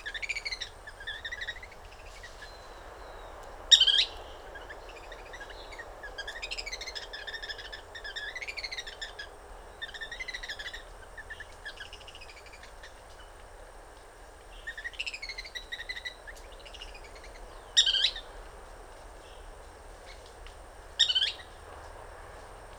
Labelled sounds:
Thick-billed Kingbird (Tyrannus crassirostris)
- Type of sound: call